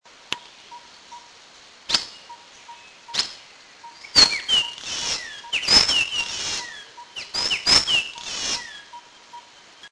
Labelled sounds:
Dark-backed Weaver (Ploceus bicolor)
- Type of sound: song
- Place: Uwinka, Nyungwe, Rwanda
- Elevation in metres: 2200
- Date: 2009-12-22 07:30